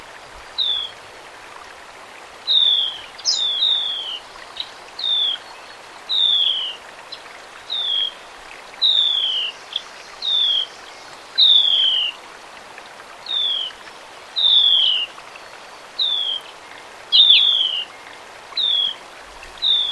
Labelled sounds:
White-collared Yuhina (Parayuhina diademata)
- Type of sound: call
- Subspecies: diademata
- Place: Longcanggou, Yingjing, Sichuan, China
- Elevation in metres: 1800
- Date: 2015-06-09 16:30